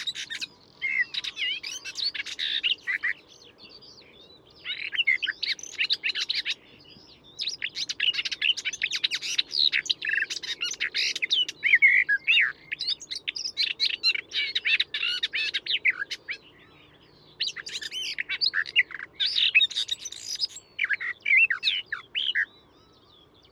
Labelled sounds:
Barred Warbler (Curruca nisoria)
- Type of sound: song